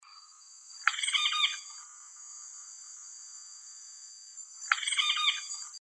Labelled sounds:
Yellow-tufted Woodpecker (Melanerpes cruentatus)
- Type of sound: song
- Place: Finca San Jorge, Morelia/Caquetá, Colombia
- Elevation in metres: 240
- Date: 2020-07-01 07:00